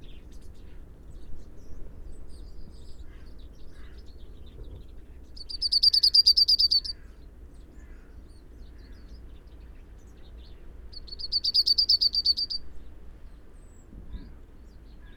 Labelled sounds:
Yellowhammer (Emberiza citrinella)
- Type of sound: song